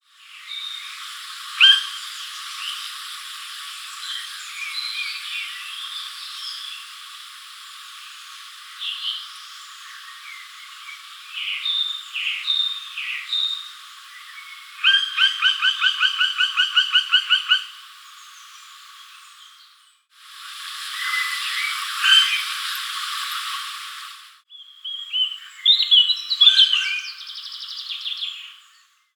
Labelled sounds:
Black Woodpecker (Dryocopus martius)
- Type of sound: call, song
- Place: Lüchow-Dannenberg (near Höhbeck), Lower Saxony, Germany
- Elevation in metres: 80
- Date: 2013-06-21 13:45
- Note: Bird calling in a mixed dedicuous forest. After the recording I heared the typical flight call